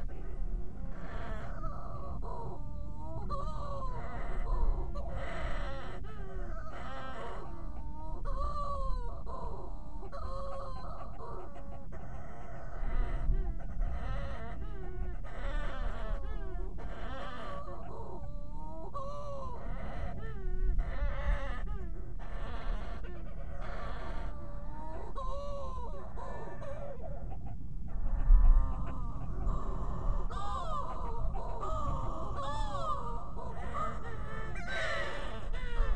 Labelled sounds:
Yelkouan Shearwater (Puffinus yelkouan)